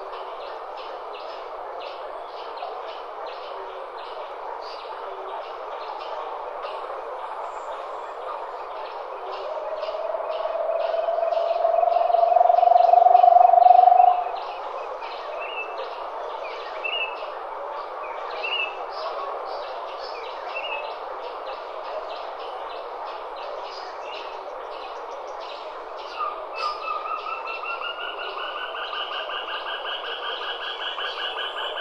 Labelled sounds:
Great Antpitta (Grallaria excelsa)
- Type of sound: song